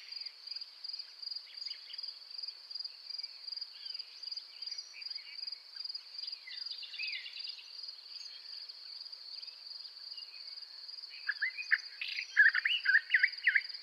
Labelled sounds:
Curve-billed Thrasher (Toxostoma curvirostre)
- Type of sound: song